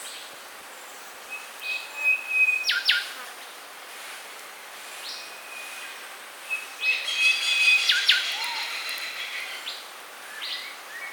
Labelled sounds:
Mangrove Whistler (Pachycephala cinerea)
- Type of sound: call
- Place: Riau Archipelago (coordinates not specific), Indonesia
- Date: 2019-09-03 14:41